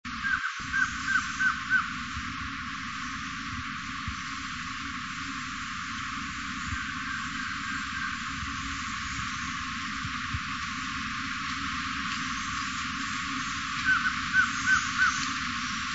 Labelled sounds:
Collared Trogon (Trogon collaris)
- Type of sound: song
- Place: Rancho Grande, Parque Nacional Henri Pittier, Aragua, Venezuela
- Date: 1998-02-28